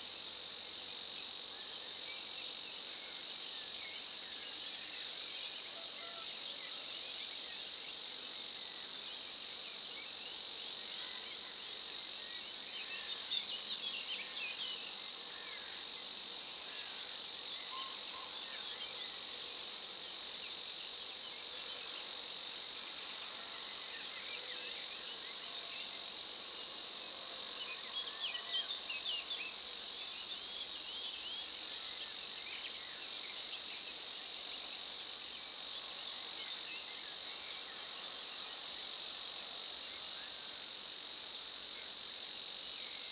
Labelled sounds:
Savi's Warbler (Locustella luscinioides)